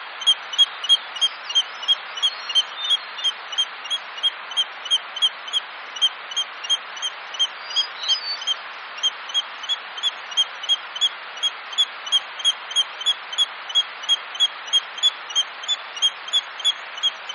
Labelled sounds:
Spotted Sandpiper (Actitis macularius)
- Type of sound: alarm call
- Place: Fourth-of-July Creek, Denali National Preserve, Alaska, United States
- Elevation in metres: 637
- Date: 2012-06-08 19:12